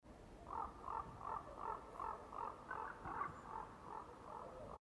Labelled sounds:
Northern Raven (Corvus corax)
- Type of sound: call, flight call
- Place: Gmina Ciechocin (near Elgiszewo), golubsko-dobrzyński, kujawsko-pomorskie, Poland
- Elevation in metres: 50
- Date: 2016-01-09 16:00